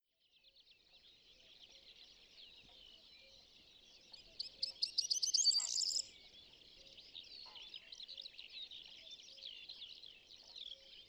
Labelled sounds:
Corn Bunting (Emberiza calandra)
- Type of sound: song
- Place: Össby, Mörbylånga Municipality, Kalmar län, Sweden
- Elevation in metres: 10
- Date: 2020-05-24 05:00